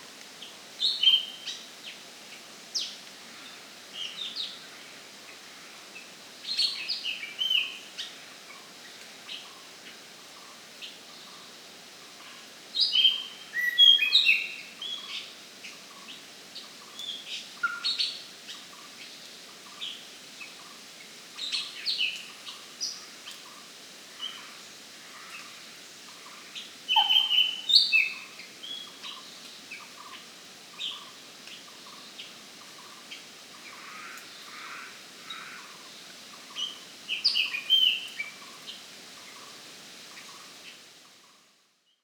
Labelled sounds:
Lesser Racket-tailed Drongo (Dicrurus remifer)
- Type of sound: song
- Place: Fraser's Hill, Pahang, Malaysia
- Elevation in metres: 1200
- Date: 2014-03-11 08:30